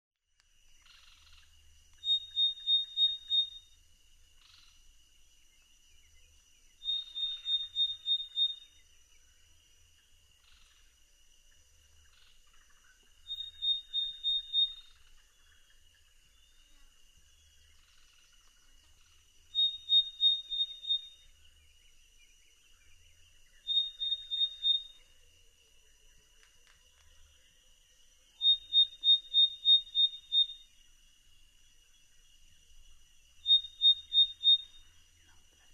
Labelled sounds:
Red-cheeked Wattle-eye (Platysteira blissetti)